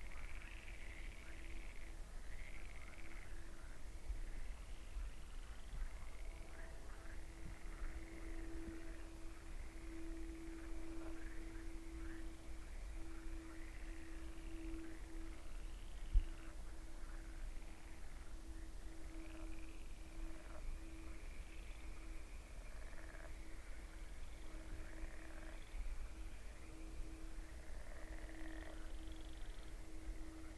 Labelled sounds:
Baillon's Crake (Zapornia pusilla)